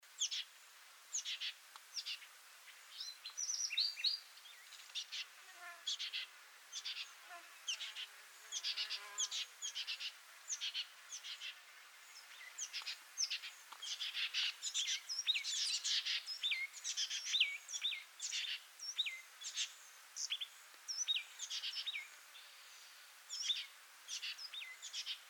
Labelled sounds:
Oak Titmouse (Baeolophus inornatus)
- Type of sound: call
- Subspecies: inornatus
- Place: Haiwee Creek, Inyo County, United States
- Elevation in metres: 1400
- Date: 2000-06-15 16:30
- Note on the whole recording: not seen, ID presumed; in riparian near mouth of creek; kernensis of Grinnell & Miller, see Cicero 1996